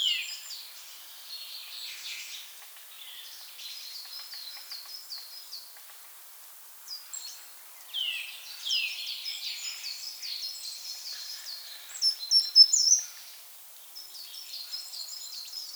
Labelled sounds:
Short-toed Treecreeper (Certhia brachydactyla)